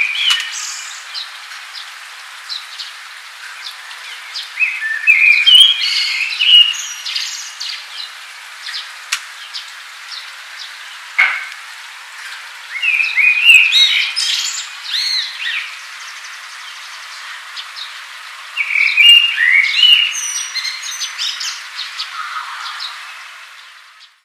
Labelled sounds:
Common Blackbird (Turdus merula)
- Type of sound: song